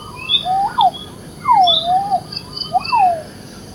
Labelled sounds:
Thick-billed Green Pigeon (Treron curvirostra)
- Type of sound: song
- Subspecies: curvirostra
- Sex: male
- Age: adult
- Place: Kinta District (near Tanjung Rambutan), Negeri Perak, Malaysia
- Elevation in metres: 200
- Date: 2020-06-01 08:00
- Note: Saw three birds in the very early morning under dark skies on a dead tree; 2 males and 1 female. It had rained in the early morning and they were preening. I managed to record one call made by a male. Like other Green-Pigeons it is a low frequency (< 6kHz) whistling, melodious, rambling call